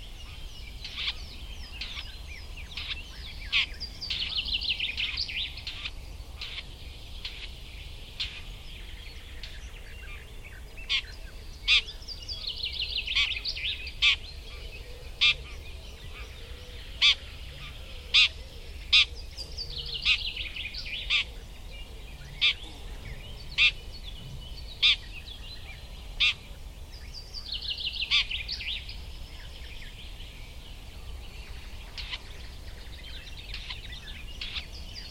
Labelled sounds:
Red-backed Shrike (Lanius collurio)